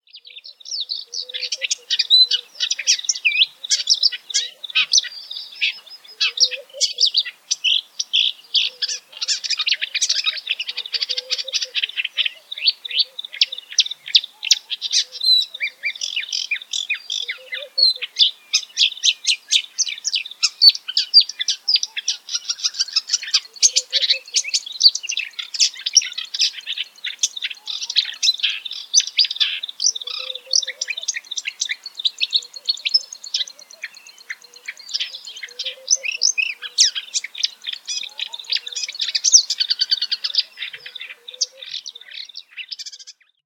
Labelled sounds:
Marsh Warbler (Acrocephalus palustris)
- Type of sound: song
- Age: adult
- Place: City of Matlosana (near Klerksdorp), Southern DC, North West, South Africa
- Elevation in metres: 1300
- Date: 2021-02-14 06:30
- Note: Good long call from very dense thicket